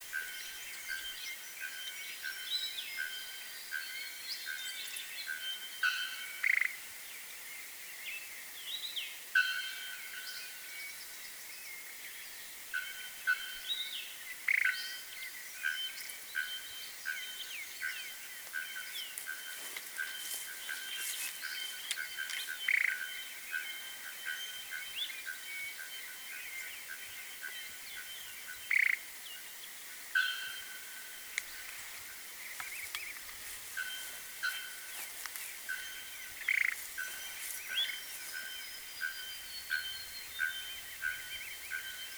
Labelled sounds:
Small-headed Elaenia (Elaenia sordida)
- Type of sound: call
- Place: Estação Ecológica de Bananal, Bananal, São Paulo, Brazil
- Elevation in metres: 1400
- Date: 2012-11-03 13:00